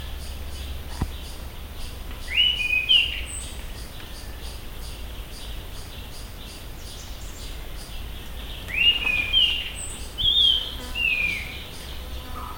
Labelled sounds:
Abyssinian Ground Thrush (Geokichla piaggiae)
- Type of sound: song
- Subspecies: kilimensis
- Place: Castle Lodge Mount Kenya, Kenya
- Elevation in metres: 2100
- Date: 2023-04-03 11:30